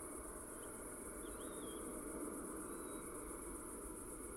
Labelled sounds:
Tawny Owl (Strix aluco)